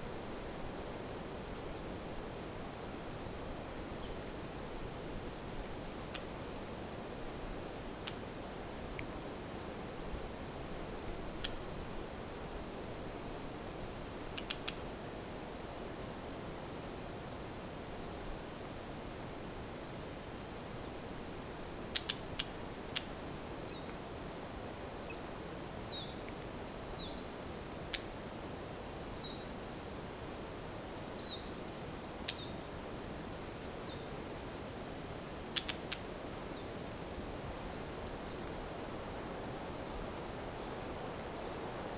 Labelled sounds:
Red-flanked Bluetail (Tarsiger cyanurus)